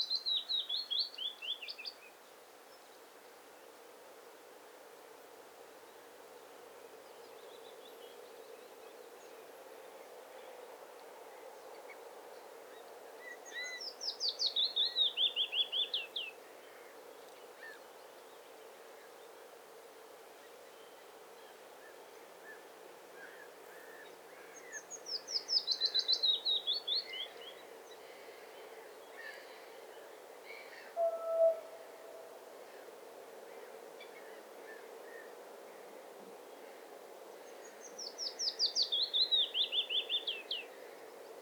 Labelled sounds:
Willow Warbler (Phylloscopus trochilus)
- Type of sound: song